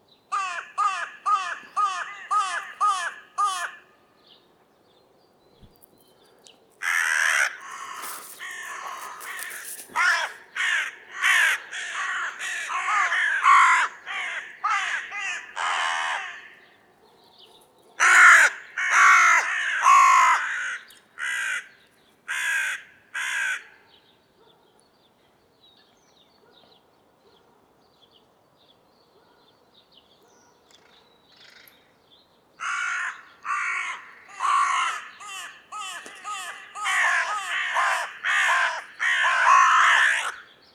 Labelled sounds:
Hooded Crow (Corvus cornix)
- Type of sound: alarm call
- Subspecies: cornix
- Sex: female, male
- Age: adult
- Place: Berlin-Kreuzberg, Mariannenplatz, Germany
- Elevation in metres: 40
- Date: 2024-04-29 06:05
- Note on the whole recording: Hooded crow (Corvus cornix): A number of local crow couples argue about a territorial issue. Urban park environment with maple, poplar, basswood and plane trees, and also some bushes and lawns. Zoom H1essential; Gain: 21 dB; NR: -12 dB; HPF: Yes; LPF: No; SNR-Quality: A (56 dB ISO /ITU). Weather: 15° C, light wind nw, hazy sky